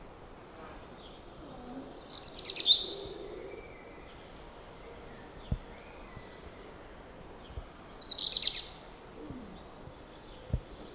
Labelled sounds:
Black Redstart (Phoenicurus ochruros)
- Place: Kreisfreie Stadt Speyer (near Speyer), Karlsruhe, Rheinland-Pfalz, Germany
- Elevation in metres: 100
- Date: 2021-06-13 7:09